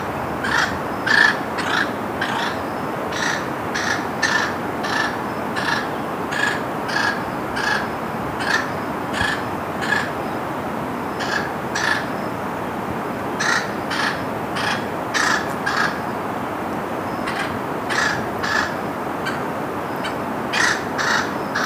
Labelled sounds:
Yellow-browed Toucanet (Aulacorhynchus huallagae)
- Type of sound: song